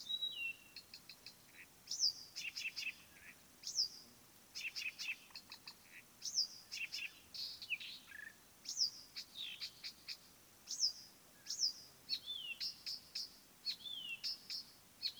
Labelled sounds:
Blyth's Reed Warbler (Acrocephalus dumetorum)
- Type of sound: song